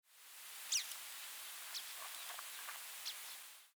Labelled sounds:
Blyth's Pipit (Anthus godlewskii)
- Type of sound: flight call
- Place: Linosa, Italy
- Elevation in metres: 0
- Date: 2017-10-26 10:30
- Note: A national first documentation for Italy. Birds seen well, photographed and sound recorded. MISC team